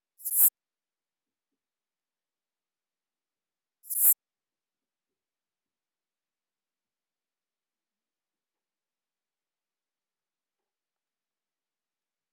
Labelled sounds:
Exposed Saddle Bush-cricket (Synephippius obvius)
- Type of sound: calling song
- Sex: male
- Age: adult
- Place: (Aragon - Huesca); Sierra de Guarra, Mallata Sacuso, footpath Pedruel – Cabezo de Guarra; 29VII2021 loc2, 1635m, Spain
- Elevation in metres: 1635
- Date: 2021-08-02
- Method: studio recording